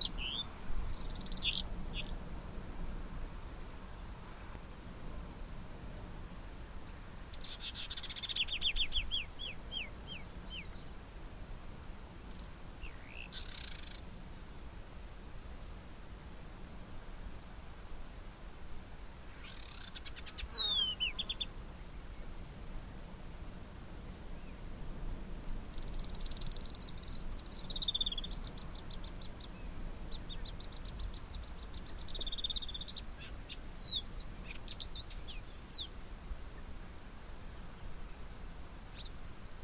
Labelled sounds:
Sabota Lark (Calendulauda sabota)
- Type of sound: song